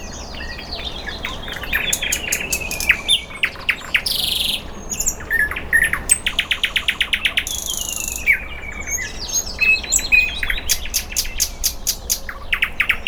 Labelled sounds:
Thrush Nightingale (Luscinia luscinia)
- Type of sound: song